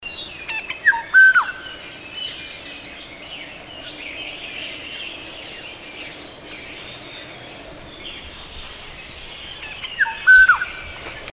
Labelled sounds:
Black-hooded Oriole (Oriolus xanthornus)
- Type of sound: song
- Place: India Tea plantation, Golaghat, Assam, India
- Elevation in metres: 80
- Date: 2012-11-25 15:30